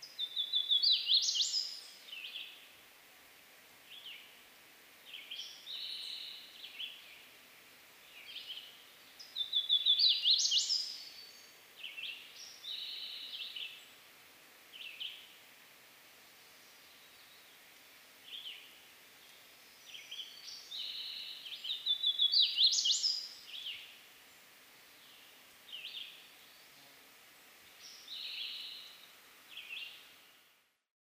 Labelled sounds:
Hooded Warbler (Setophaga citrina)
- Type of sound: song